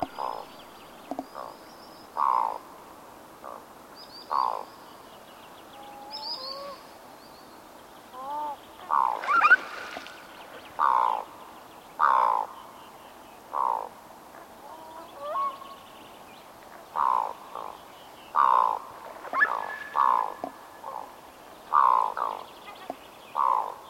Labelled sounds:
Black-throated Loon (Gavia arctica)
- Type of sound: call, song, water splashing as a bird dived
- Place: Hame Visitor Center, Ruostejarvi, Tammela, Forssa, Tavastia Proper, Finland
- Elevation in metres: 120
- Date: 2014-06-22 18:05
- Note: Natural vocalizations by at least two arctic loons (aka black-throated divers). There were 24 loons on the lake and most were very close to shore where we were standing. All were in adult plumage. The sounds of two birds squabbling and one diving are audible on the recording. Weather conditions: overcast; intermittent light rain; temperature about 10 C; winds calm. Equipment: Olympus LS-10S with a Sennheiser MKE-400 short shotgun microphone. Modifications to the file: cropped